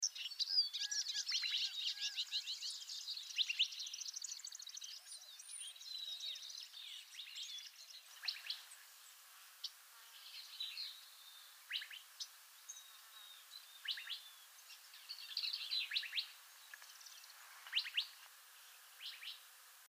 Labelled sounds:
Curve-billed Thrasher (Toxostoma curvirostre)
- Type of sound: call
- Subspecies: celsum
- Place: Silver Creek, Perilla Mountains, Cochise County, Arizona, United States
- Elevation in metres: 1300
- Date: 2020-04-01 09:01
- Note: different from the one recorded last week; interval shortened at 0:08 for the same bird, or at least the same territory; celsum; very nice imitation of Curve-billed Thrasher at 13:49 of Northern Mockingbird recording from this spot on this date